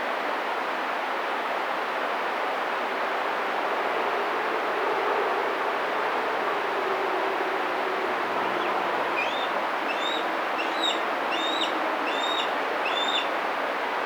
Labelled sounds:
Harris's Hawk (Parabuteo unicinctus)